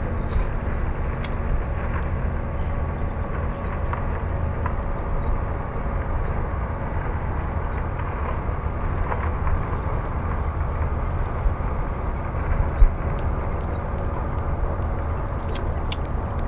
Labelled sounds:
Sedge Warbler (Acrocephalus schoenobaenus)
- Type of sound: call